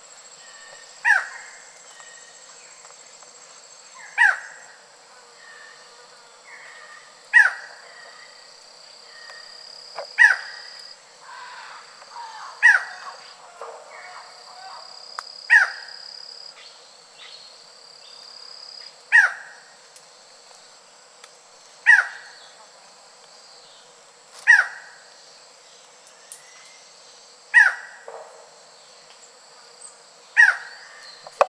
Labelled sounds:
Barred Forest Falcon (Micrastur ruficollis)
- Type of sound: song